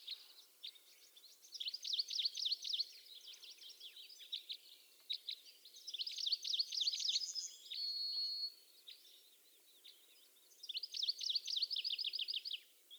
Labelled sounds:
European Goldfinch (Carduelis carduelis)
- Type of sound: song